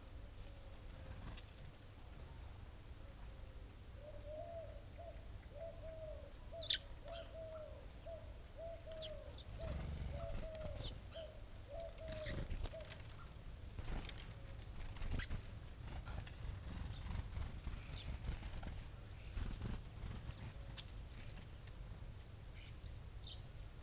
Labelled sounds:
House Sparrow (Passer domesticus)
- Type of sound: call